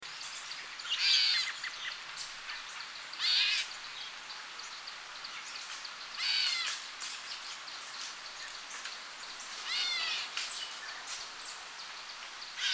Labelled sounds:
Grey Catbird (Dumetella carolinensis)
- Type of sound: call
- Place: Cobb Lake area, Norvell Township, Jackson County, Michigan, United States
- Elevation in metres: 300
- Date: 2016-09-25 17:32